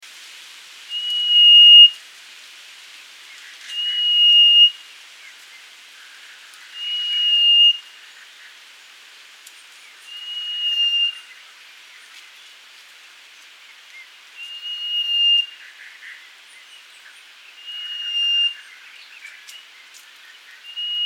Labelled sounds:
Winifred's Warbler (Scepomycter winifredae)
- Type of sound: call
- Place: Uluguru Mts, nr Bunduki, Morogoro Region, Tanzania
- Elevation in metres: 1450
- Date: 2017-10-14 09:34